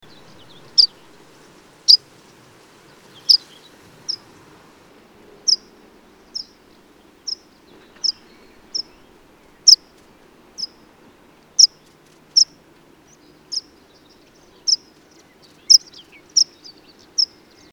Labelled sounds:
Meadow Pipit (Anthus pratensis)
- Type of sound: alarm call
- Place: Enebågsudden, Brevik, Västergötland, Sweden
- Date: 2010-07-14 05:26